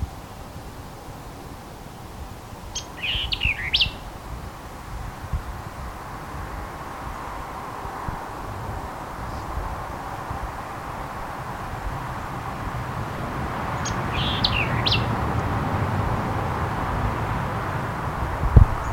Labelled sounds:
White-eyed Vireo (Vireo griseus)
- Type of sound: song